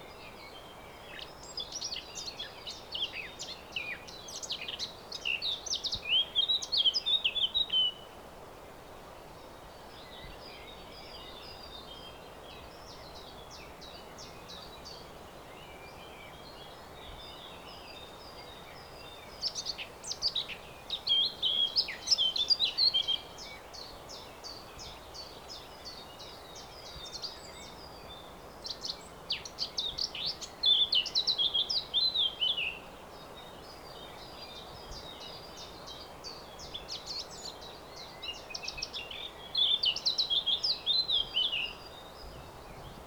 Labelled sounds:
Eurasian Blackcap (Sylvia atricapilla)
- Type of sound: song